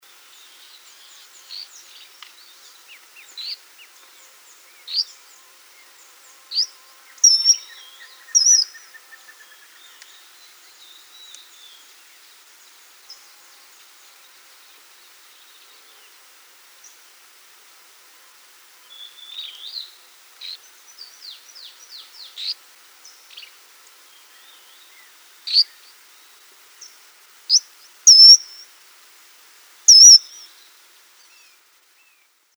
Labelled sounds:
Ochre-lored Flatbill (Tolmomyias flaviventris)
- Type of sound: Full song
- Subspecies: flaviventris
- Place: Palmeiras, Chapada Diamantina, Bahia., Brazil
- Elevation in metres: 800
- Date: 1999-05-04 08:42
- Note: Caatinga